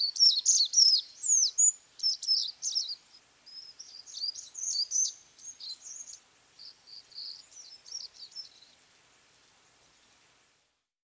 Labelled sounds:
Townsend's Warbler (Setophaga townsendi)
- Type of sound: call